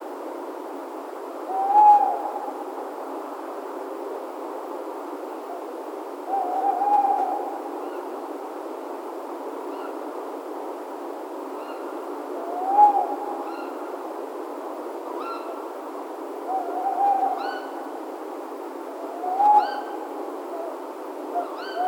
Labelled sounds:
Tawny Owl (Strix aluco)
- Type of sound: call
- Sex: female, male
- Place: Siebentischwald, Augsburg, Bavarian Swabia, Bavaria, Germany
- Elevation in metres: 500
- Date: 2015-02-19 20:00
- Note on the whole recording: 'call female' & '? male' --- in mixed forest -- sound was trapped -- odd-on same female Owl as XC214875